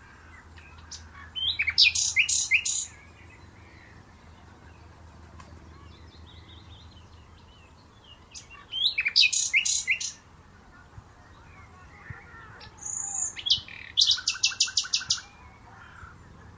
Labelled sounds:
Common Nightingale (Luscinia megarhynchos)
- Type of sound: song